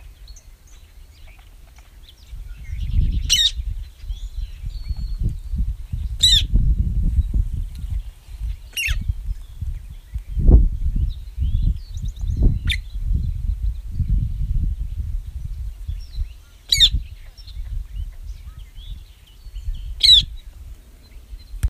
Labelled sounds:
Virginia Rail (Rallus limicola)
- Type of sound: alarm call